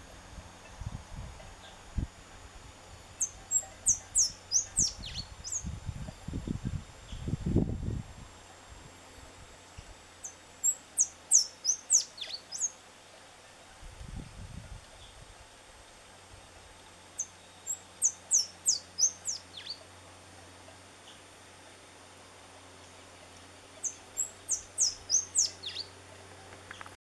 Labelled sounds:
Orange-headed Tanager (Thlypopsis sordida)
- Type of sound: song